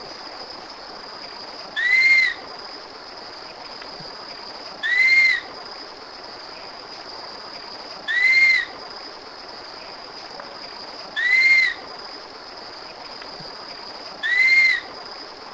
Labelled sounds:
Dusky-capped Flycatcher (Myiarchus tuberculifer)
- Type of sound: song
- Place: Achaguas, Apure, Venezuela
- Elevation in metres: 50
- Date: 2008-09-01 10:30